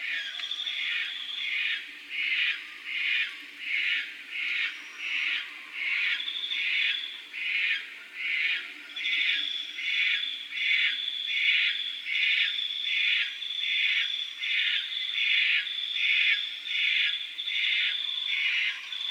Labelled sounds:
Eastern Barn Owl (Tyto javanica)
- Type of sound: call